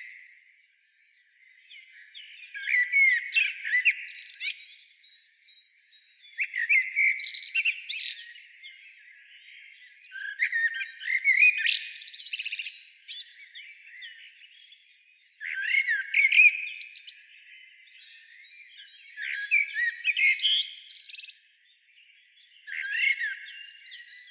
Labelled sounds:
Common Blackbird (Turdus merula)
- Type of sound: song